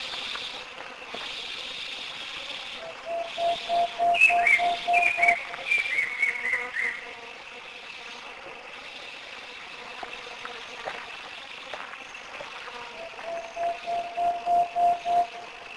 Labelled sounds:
Thrush-like Antpitta (Myrmothera campanisona)
- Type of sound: song
- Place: La Gran Sabana, Bolívar, Venezuela
- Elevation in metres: 900
- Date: 2002-03-03 00:00